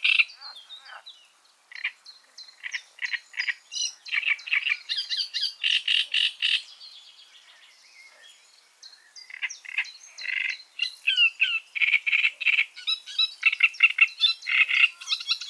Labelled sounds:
Great Reed Warbler (Acrocephalus arundinaceus)
- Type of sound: song